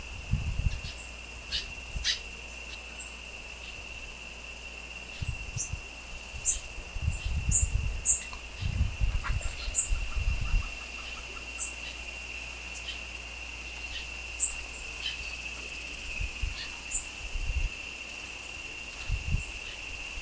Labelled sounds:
Scarlet-rumped Tanager (Ramphocelus passerinii)
- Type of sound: call
- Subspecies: costaricensis
- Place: Talari Lodge, Costa Rica
- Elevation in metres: 700
- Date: 2019-03-07 08:00